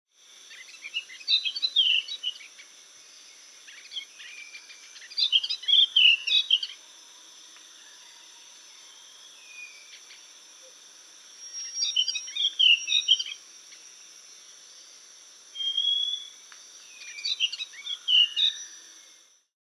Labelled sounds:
Hairy-backed Bulbul (Tricholestes criniger)
- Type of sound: song
- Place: Kuala Terenggan area. Taman Negara, Pahang, Malaysia
- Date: 2014-06-03 11:30